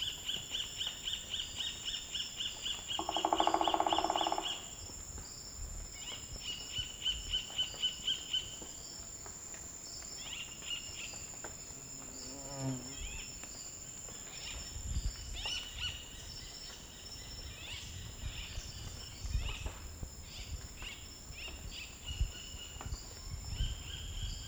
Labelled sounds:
Roadside Hawk (Rupornis magnirostris)
- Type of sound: alarm call